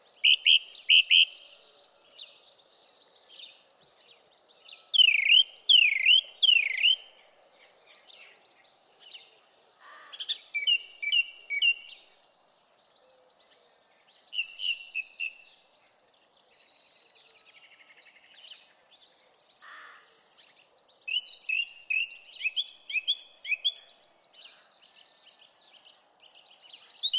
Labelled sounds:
Song Thrush (Turdus philomelos)